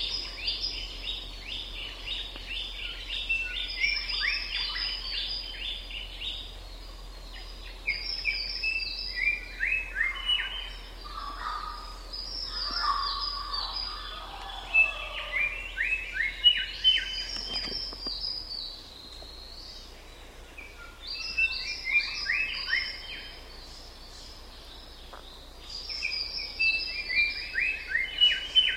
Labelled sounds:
Grey Whistler (Pachycephala simplex)
- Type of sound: song